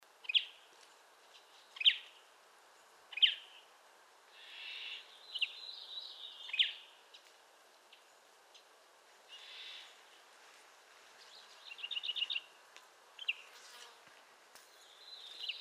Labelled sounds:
Grey Silky-flycatcher (Ptiliogonys cinereus)
- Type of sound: call
- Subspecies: otofuscus
- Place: Mesa El Campanero, Yécora, Sonora, Mexico
- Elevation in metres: 2000
- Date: 2018-05-16 05:52